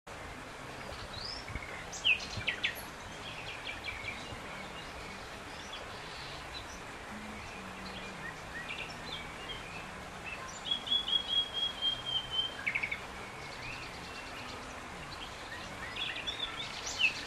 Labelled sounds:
Common Nightingale (Luscinia megarhynchos)
- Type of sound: song
- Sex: male
- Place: parque del alamillo, sevilla, andalucía, Spain
- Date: 2015-06-03
- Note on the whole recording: Un gran parque periurbano en su mayor parte con vegetación autóptona y dos lagos aprovechando la corriente del cercano río guadalquivir. La cercanía de dicho río y la variada vegetación natural hacen de éste un lugar de gran diversidad ornítica